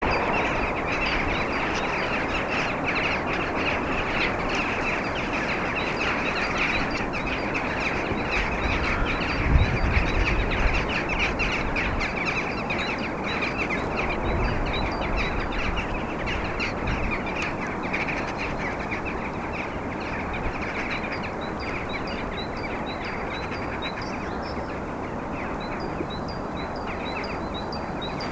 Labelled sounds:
Western Jackdaw (Coloeus monedula)
- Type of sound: flight call
- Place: Cheboksary, gorod Cheboksary, Chuvashia, Russian Federation
- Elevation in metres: 150
- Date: 2014-03-09 10:00